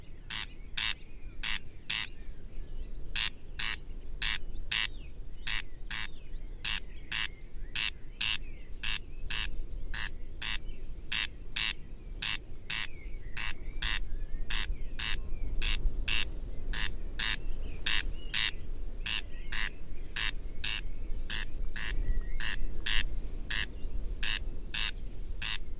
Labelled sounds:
Corn Crake (Crex crex)
- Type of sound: song
- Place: Argyll and Bute, Scotland, United Kingdom
- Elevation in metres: 10
- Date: 2018-05-25 04:12